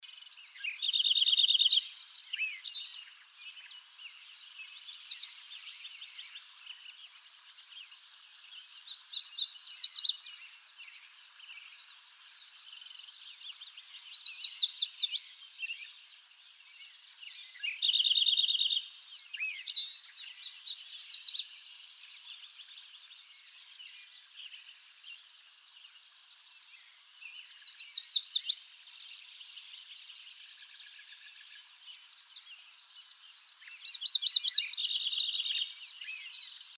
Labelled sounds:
Lincoln's Sparrow (Melospiza lincolnii)
- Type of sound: song
- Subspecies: alticola
- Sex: male
- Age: adult
- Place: Lower Penstemon CG, South Hills, Idaho, United States
- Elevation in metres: 2000
- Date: 2018-06-14 04:48
- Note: brief song from short willows along marshy stream